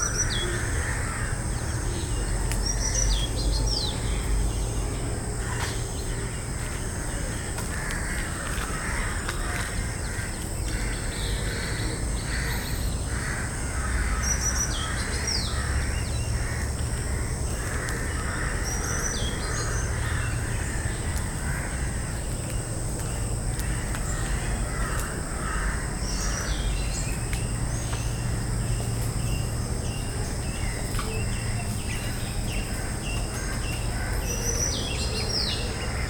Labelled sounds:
Indian Black-lored Tit (Machlolophus aplonotus)